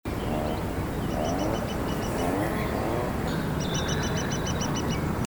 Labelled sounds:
Lesser Spotted Woodpecker (Dryobates minor)
- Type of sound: call
- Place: Pedras Salgadas, Vila Pouca de Aguiar, Vila Real, Portugal
- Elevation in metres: 600
- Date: 2015-04-14 07:30